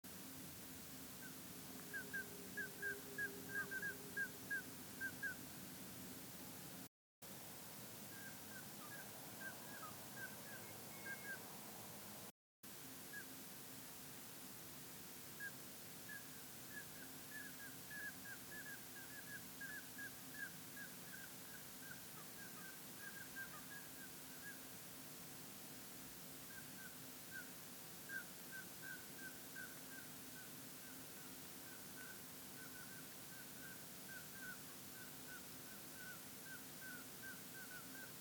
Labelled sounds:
Common Scoter (Melanitta nigra)
- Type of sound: nocturnal flight call
- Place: Great Britain (near Hessay), York, England, United Kingdom
- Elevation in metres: 20
- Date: 2020-04-01 01:00